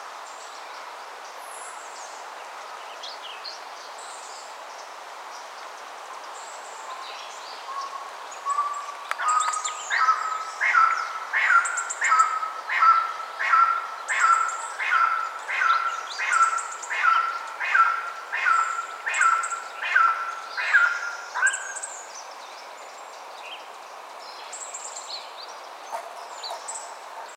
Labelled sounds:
Long-tailed Wood Partridge (Dendrortyx macroura)
- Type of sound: song